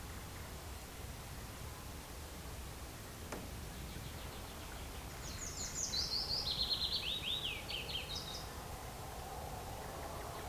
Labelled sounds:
Willow Warbler (Phylloscopus trochilus)
- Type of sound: song